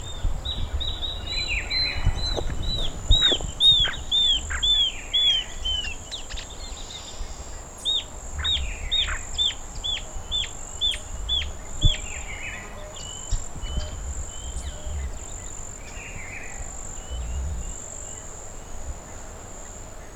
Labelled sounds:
Pale-tipped Inezia (Inezia caudata)
- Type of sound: call
- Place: left bank of Rio Uraricuera, just east of BR-174, Roraima, Brazil
- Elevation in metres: 80
- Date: 2017-01-26 07:30